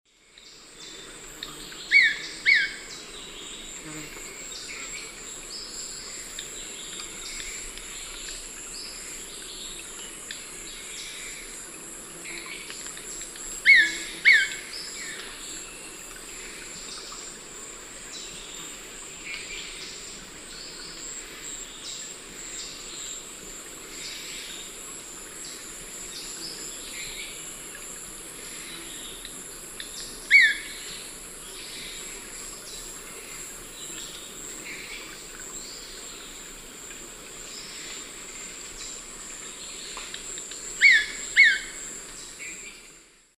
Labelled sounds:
Brownish Twistwing (Cnipodectes subbrunneus)
- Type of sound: call
- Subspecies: minor
- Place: Sucumbíos: 'Sacha Lodge', n bank Río Napo, Ecuador
- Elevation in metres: 220